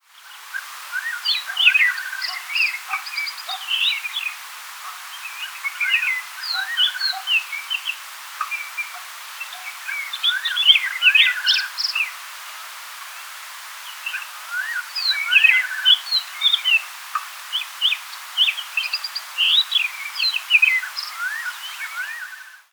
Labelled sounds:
Fiery-necked Nightjar (Caprimulgus pectoralis)
- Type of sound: call
- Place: Klerksdorp, Southern DC, North West, South Africa
- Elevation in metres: 1400
- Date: 2019-08-01 06:30
- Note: Bird calling from against rocky koppie in thick thornveld. Some noise removed